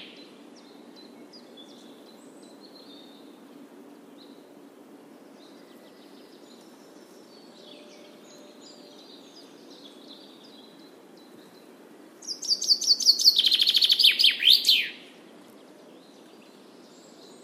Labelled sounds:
Common Chaffinch (Fringilla coelebs)
- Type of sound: song